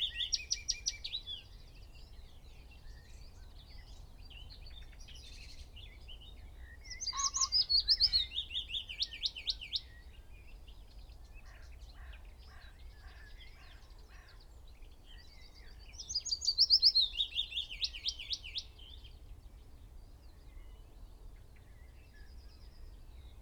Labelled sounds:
Willow Warbler (Phylloscopus trochilus)
- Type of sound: song